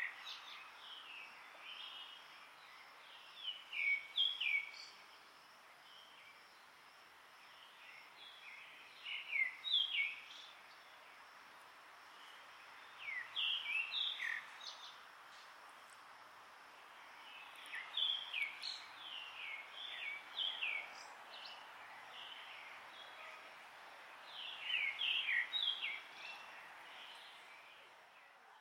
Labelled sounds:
Abyssinian Thrush (Turdus abyssinicus)
- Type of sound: song